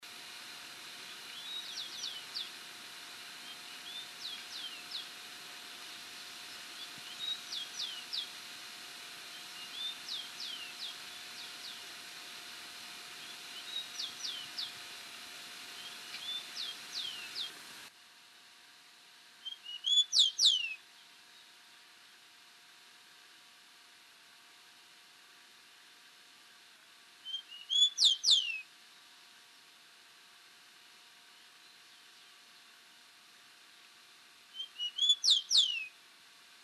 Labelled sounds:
Rufous-collared Sparrow (Zonotrichia capensis)
- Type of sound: song
- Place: Araçoiaba da Serra, São Paulo, Brazil
- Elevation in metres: 600
- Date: 1991-01-13 11:00